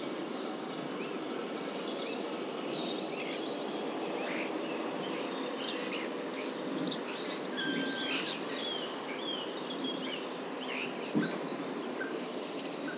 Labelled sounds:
Common Starling (Sturnus vulgaris)